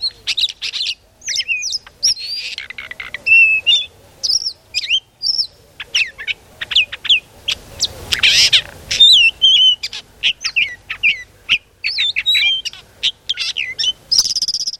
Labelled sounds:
Mocking Cliff Chat (Thamnolaea cinnamomeiventris)
- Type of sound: song